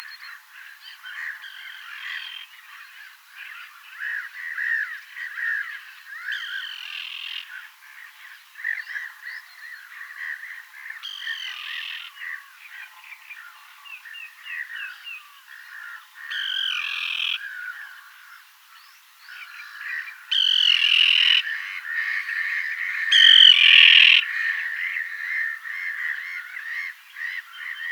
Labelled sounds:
Common Tern (Sterna hirundo)
- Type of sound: flight call
- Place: Brandenburg (near Zehdenick), Brandenburg, Germany
- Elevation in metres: 50
- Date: 2017-05-26 19:00